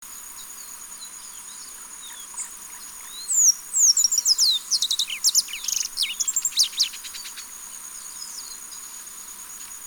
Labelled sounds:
Shiny Cowbird (Molothrus bonariensis)
- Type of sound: call, song
- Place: Montanha, Espírito Santo, Brazil
- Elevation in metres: 190
- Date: 2018-03-08 07:00